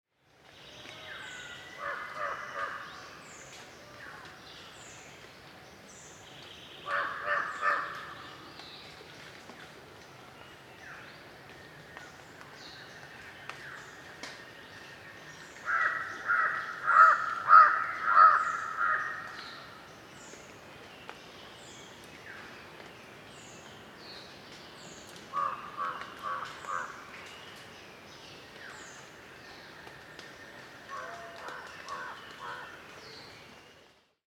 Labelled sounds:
Indian Jungle Crow (Corvus culminatus)
- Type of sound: call
- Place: Bardiya National Park, Bardiya, Lumbini Province, Nepal
- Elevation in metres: 170
- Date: 2023-02-26 06:30